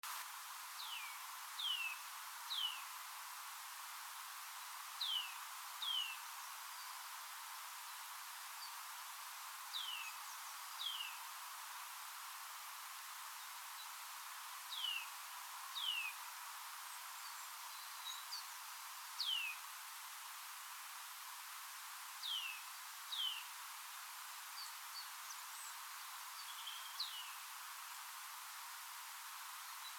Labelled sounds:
Eurasian Nuthatch (Sitta europaea)
- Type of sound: song
- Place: augsburg-siebentischwald-ehem. behringer hof, Germany
- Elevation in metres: 500
- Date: 2017-03-27 14:30
- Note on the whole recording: "song-call" -- in mixed forest ...sound was trapped -habi: WESTatBUAbush